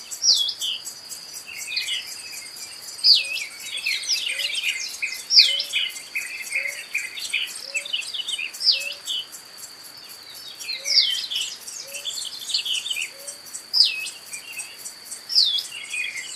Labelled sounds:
Greenish Elaenia (Myiopagis viridicata)
- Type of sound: song
- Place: Goiânia, Goiás, Fazenda Lageado, Brazil
- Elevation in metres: 900
- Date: 2022-03-24 5:52